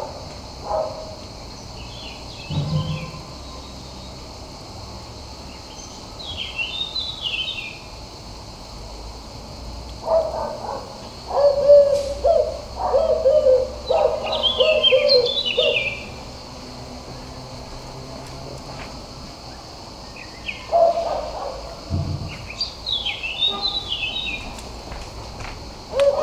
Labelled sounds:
Eurasian Collared Dove (Streptopelia decaocto)
- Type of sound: song